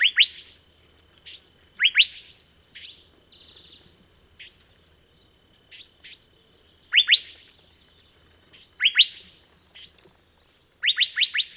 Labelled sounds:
Curve-billed Thrasher (Toxostoma curvirostre)